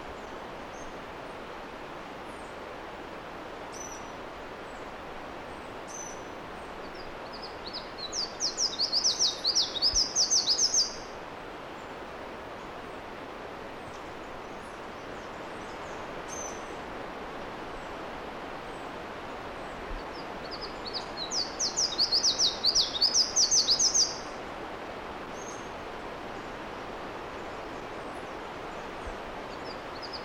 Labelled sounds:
Golden-fronted Whitestart (Myioborus ornatus)